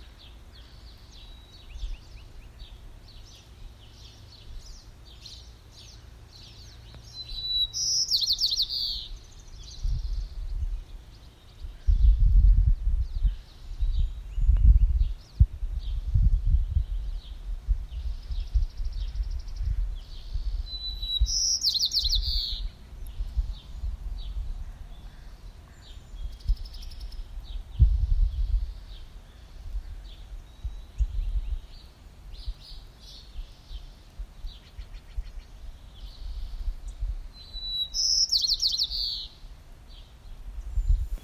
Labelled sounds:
White-crowned Sparrow (Zonotrichia leucophrys)
- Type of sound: song